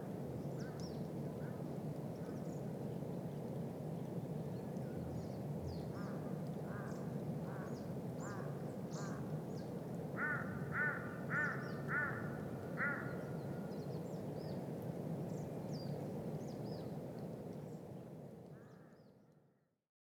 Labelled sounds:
Large-billed Crow (Corvus macrorhynchos)
- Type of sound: call